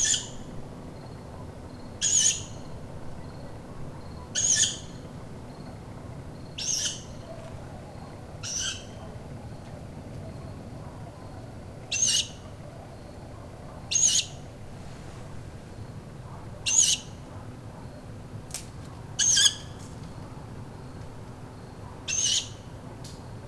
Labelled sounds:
Tawny Owl (Strix aluco)
- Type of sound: begging call